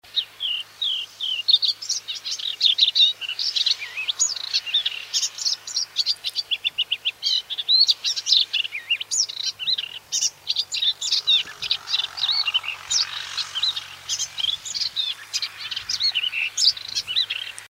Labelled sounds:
Melodious Warbler (Hippolais polyglotta)
- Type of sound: song
- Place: Chateau Bel Veque, Gruissan, France
- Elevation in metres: 0
- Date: 2011-05-11
- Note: Singing from bush in coastal scrub next to a vineyard, tractor in the background